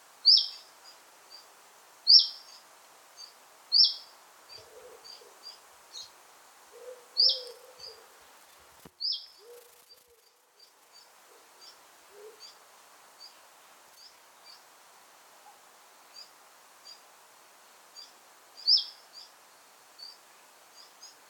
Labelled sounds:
Common Chiffchaff (Phylloscopus collybita)
- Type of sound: call